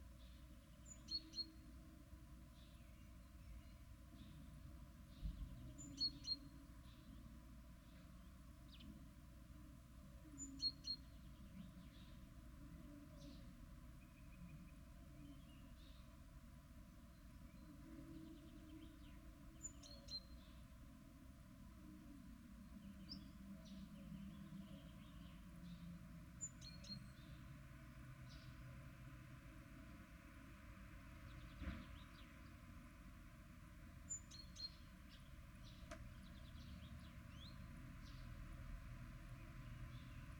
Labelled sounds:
Song Thrush (Turdus philomelos)